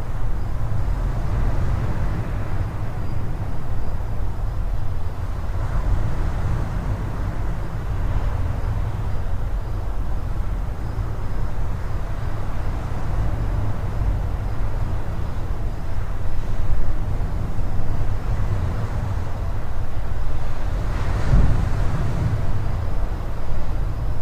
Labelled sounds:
White-rumped Swift (Apus caffer)